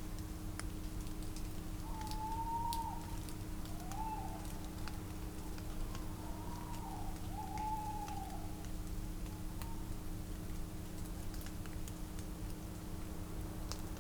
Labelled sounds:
Tawny Owl (Strix aluco)
- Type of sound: call